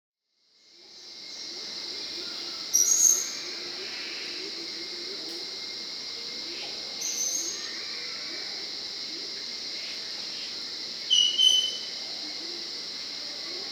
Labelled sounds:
Spotted Catbird (Ailuroedus maculosus)
- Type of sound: call, song
- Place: Wooroonooran, Tablelands Regional, Queensland, Australia
- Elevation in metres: 700
- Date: 2020-01-18 08:30
- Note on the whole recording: Variety of calls